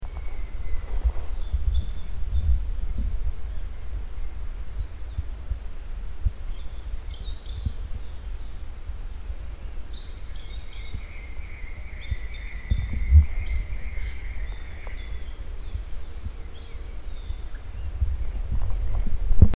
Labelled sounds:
Blacksmith Thrush (Turdus subalaris)
- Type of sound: song
- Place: Forestal Belga (Cruce Caballero), San Pedro, Misiones, Argentina
- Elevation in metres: 420
- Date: 2019-10-14 10:00